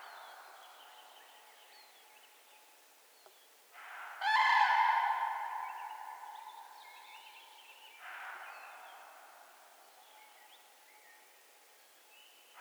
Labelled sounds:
Common Crane (Grus grus)